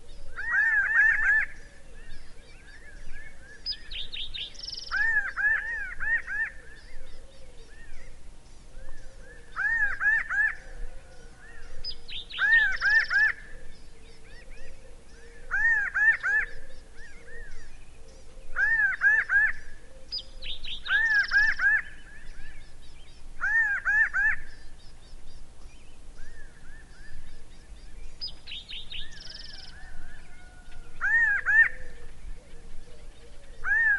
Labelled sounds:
Pinyon Jay (Gymnorhinus cyanocephalus)
- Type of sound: song